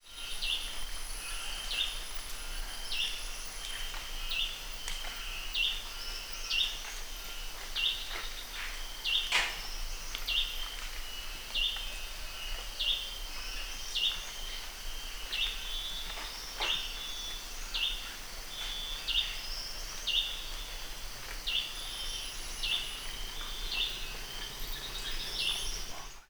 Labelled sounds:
Olive-chested Flycatcher (Myiophobus cryptoxanthus)
- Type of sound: song
- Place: Wild Sumaco Lodge, Cantón Archidona, Napo, Ecuador
- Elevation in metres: 1500
- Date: 2024-03-06 05:56